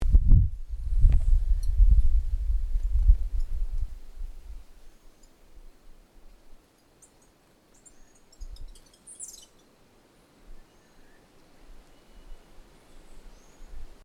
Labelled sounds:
Common Bush Tanager (Chlorospingus flavopectus)
- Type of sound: call
- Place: RN Dipilto-Jalapa--Sendero Las Huellas del Mogoton (arriba del 1600 m), Nueva Segovia, Nicaragua
- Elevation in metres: 1900
- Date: 2016-06-14 07:30